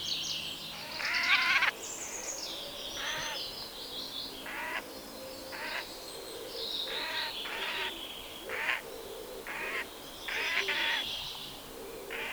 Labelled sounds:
Eurasian Jay (Garrulus glandarius)
- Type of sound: call